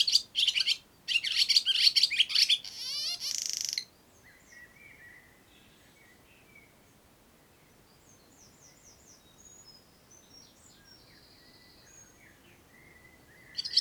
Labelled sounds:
Barn Swallow (Hirundo rustica)
- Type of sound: call